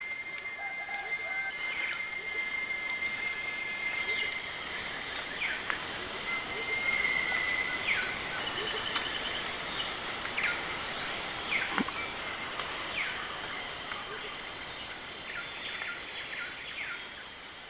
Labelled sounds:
Amazonian Motmot (Momotus momota)
- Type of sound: call, song, song-call
- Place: Venezuela Puerto Ajacucho, Venezuela
- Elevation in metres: 250
- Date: 2011-03-24